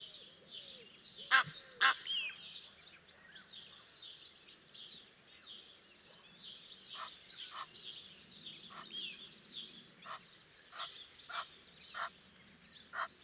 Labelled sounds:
Egyptian Goose (Alopochen aegyptiaca)
- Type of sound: alarm call, call
- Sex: female, male
- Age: adult
- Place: Escalona (near Novés), Toledo, Castile-La Mancha, Spain
- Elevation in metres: 500
- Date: 2022-06-27 10:30
- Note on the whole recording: Couple of geese with chickens, nervous by my presence. The sound of their footsteps in the mud is also heard. Habitat: small lagoon. Background: Carduelis carduelis, Charadrius dubius, Passer hispanoliensis, Himantopus himantopus